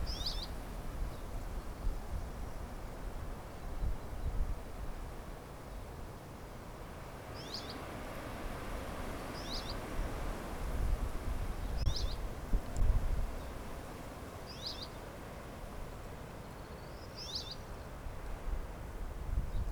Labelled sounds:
Rock Sparrow (Petronia petronia)
- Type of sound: call
- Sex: male
- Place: Tierra de Trujillo (near La Aldea del Obispo), Cáceres, Extremadura, Spain
- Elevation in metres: 420
- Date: 2023-05-18 09:30